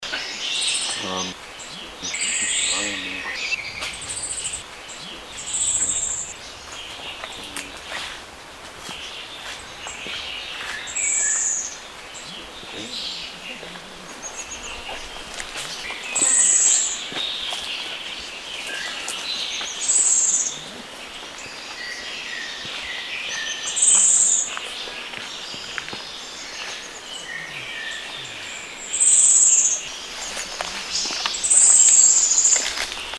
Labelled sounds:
White-throated Oxylabes (Oxylabes madagascariensis)
- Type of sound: call
- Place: Mantadia National Park, Moramanga, Toamasina, Madagascar
- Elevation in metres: 950
- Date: 2013-12-17 08:30
- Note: Cut out some human voices in between so some intervals shortened